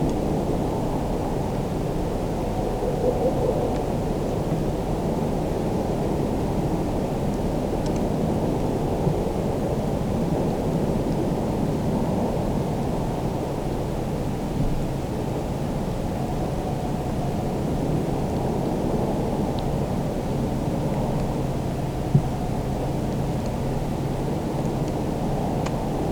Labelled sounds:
Ural Owl (Strix uralensis)
- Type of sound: alarm call